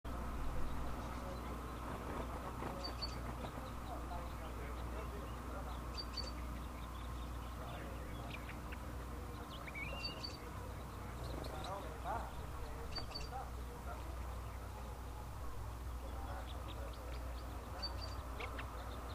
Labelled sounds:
Great Tit (Parus major)
- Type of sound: alarm call, call
- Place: refugio de la serpiente, estepa, Sevilla, Andalucía, Spain
- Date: 2015-01-10
- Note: In a bird feeder. Mountains with forest of Pinus Alepensis. En un comedero de pájaros. Montes con bosque de Pinus alepensis